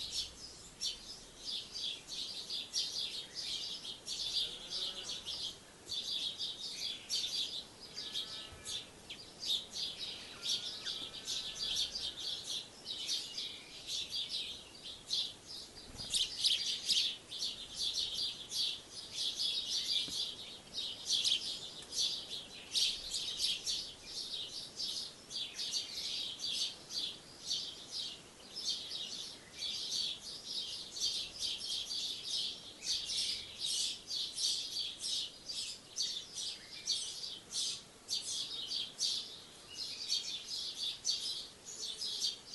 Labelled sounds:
House Sparrow (Passer domesticus)